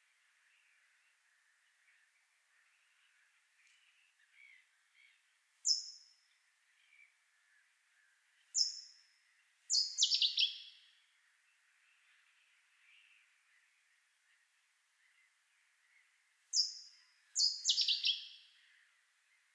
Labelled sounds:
Cetti's Warbler (Cettia cetti)
- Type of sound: Night song